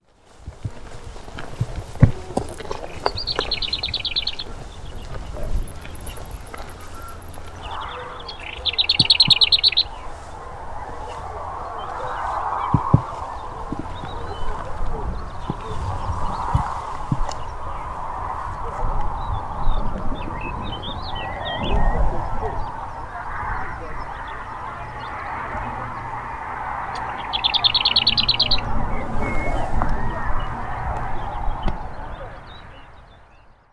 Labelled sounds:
Lesser Whitethroat (Curruca curruca)
- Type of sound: song
- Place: Titchwell RSPB, United Kingdom
- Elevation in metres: 0
- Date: 2017-04-29 08:00